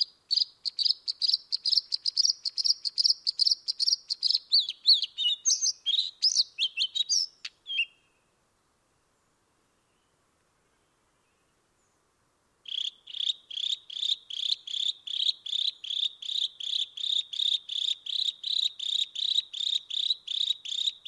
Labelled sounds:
Bluethroat (Luscinia svecica)
- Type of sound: song